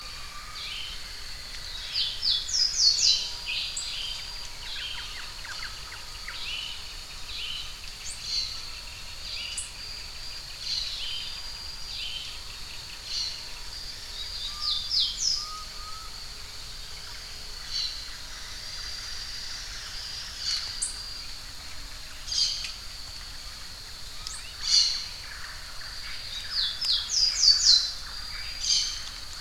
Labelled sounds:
Golden-crowned Warbler (Basileuterus culicivorus)
- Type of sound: ID certainty 100%. (Archiv. tape 377 side A track 27 seq. A)
- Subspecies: hypoleucus